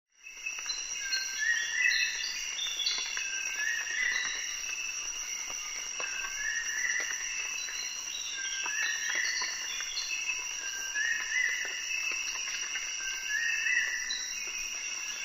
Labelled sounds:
Dusky Long-tailed Cuckoo (Cercococcyx mechowi)
- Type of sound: song
- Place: Ankasa NR, Ghana
- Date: 2022-03-27 07:00